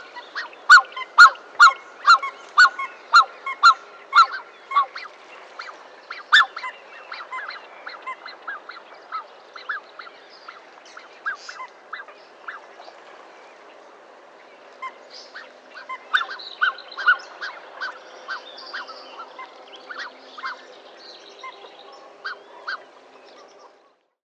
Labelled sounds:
Black-necked Swan (Cygnus melancoryphus)
- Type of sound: call